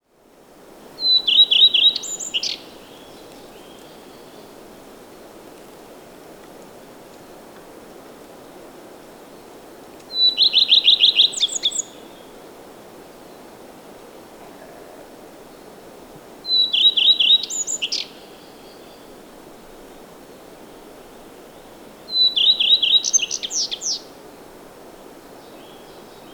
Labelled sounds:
Common Redstart (Phoenicurus phoenicurus)
- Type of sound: song
- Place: Latvakangas, Vaala, Kainuu, Finland
- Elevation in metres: 130
- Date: 2022-05-26 07:20